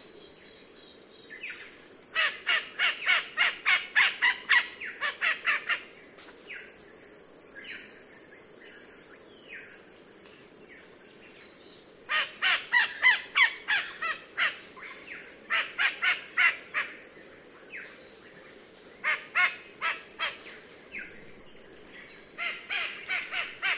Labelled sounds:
Mao (Gymnomyza samoensis)
- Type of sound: alarm call